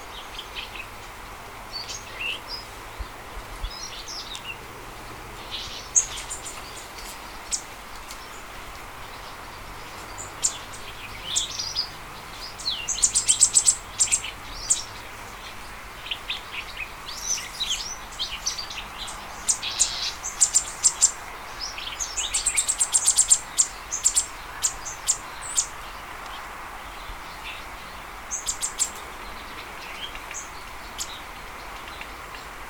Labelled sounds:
American Yellow Warbler (Setophaga aestiva)
- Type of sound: call